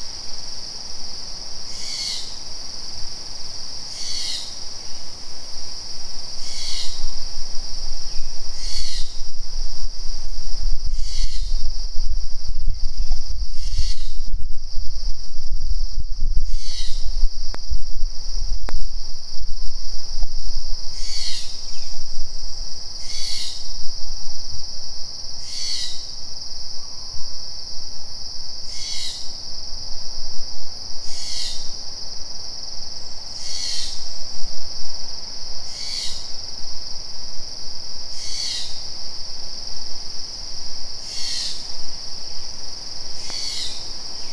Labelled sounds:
Tablas Drongo (Dicrurus menagei)
- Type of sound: call